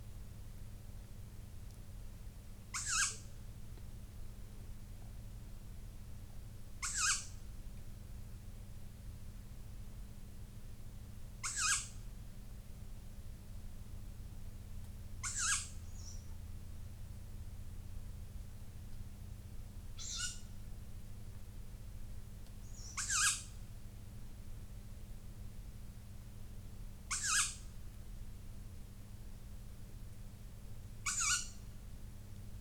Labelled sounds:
Tawny Owl (Strix aluco)
- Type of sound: call
- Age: juvenile
- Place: Ryedale District (near Helperthorpe), North Yorkshire, England, United Kingdom
- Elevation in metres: 80
- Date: 2012-07-19 23:02